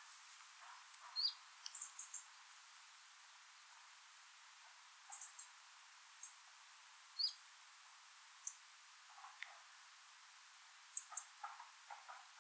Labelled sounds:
Common Chiffchaff (Phylloscopus collybita)
- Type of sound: call